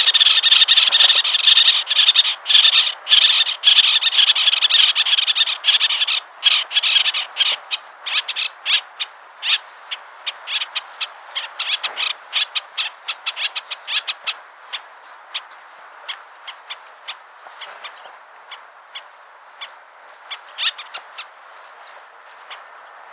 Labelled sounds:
Little Tern (Sternula albifrons)
- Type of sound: call
- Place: Hyères, Var, Provence-Alpes-Côte d'Azur, France
- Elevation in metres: 0
- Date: 2017-04-27 18:30